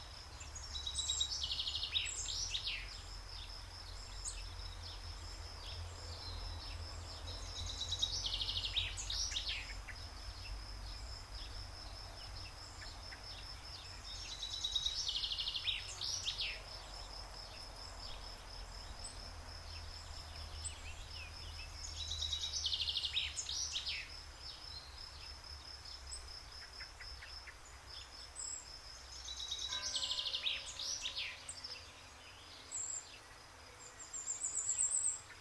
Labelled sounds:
Common Chaffinch (Fringilla coelebs)
- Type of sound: song